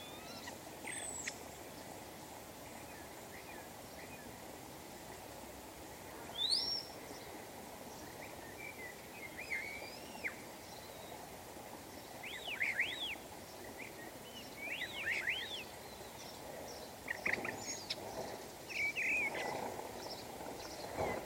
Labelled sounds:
Common Starling (Sturnus vulgaris)